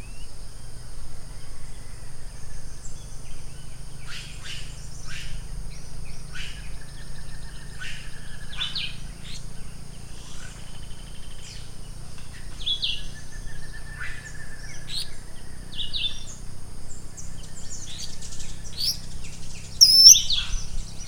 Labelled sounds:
Ochre-lored Flatbill (Tolmomyias flaviventris)
- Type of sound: song